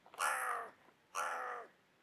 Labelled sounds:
Hooded Crow (Corvus cornix)
- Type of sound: call
- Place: Berlin-Kreuzberg, Mariannenplatz, Germany
- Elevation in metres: 40
- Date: 2023-09-29 15:21